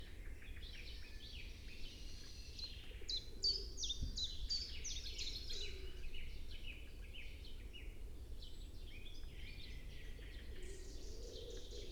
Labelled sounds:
Common Chiffchaff (Phylloscopus collybita)
- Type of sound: song
- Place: Ryedale District (near West Lutton), North Yorkshire, England, United Kingdom
- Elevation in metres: 110
- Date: 2015-04-05 08:01